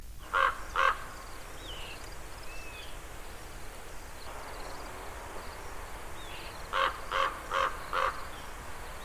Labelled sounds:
Northern Raven (Corvus corax)
- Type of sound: call
- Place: San Antonio de las Alanzas, Coahuila, Mexico
- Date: 2000-05-31 10:00
- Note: ID certainty 100%. (Archiv. tape 101 side B track 39 seq. A)